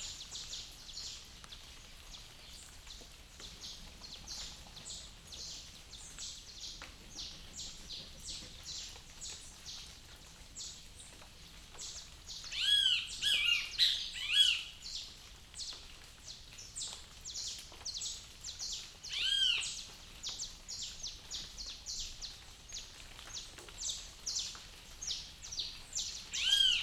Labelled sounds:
Great Kiskadee (Pitangus sulphuratus)
- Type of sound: song